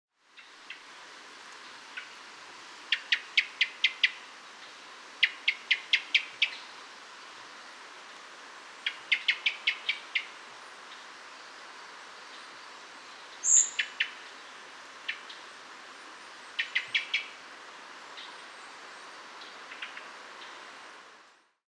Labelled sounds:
Japanese Thrush (Turdus cardis)
- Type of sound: call
- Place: Karuizawa forest, Nagano Prefecture, Japan
- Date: 2015-05-18 9:00